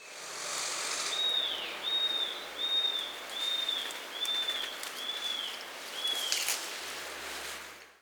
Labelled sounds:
Rufous-throated Bronze Cuckoo (Chrysococcyx ruficollis)
- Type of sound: song
- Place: near Kumul Lodge, Enga province, Papua New Guinea
- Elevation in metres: 2600
- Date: 2012-07-24 08:30